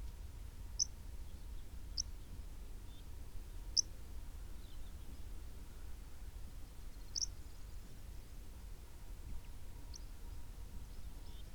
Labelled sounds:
Corn Bunting (Emberiza calandra)
- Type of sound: call